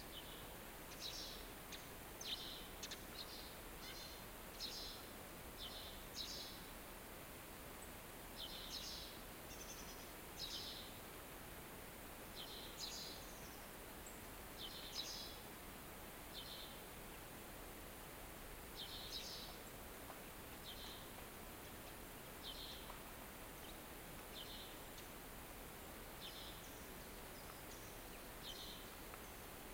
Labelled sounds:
Eurasian Tree Sparrow (Passer montanus)
- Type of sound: call
- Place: Dubrava, Brescki rajon, Brest Region, Belarus
- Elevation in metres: 160
- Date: 2021-09-26 07:41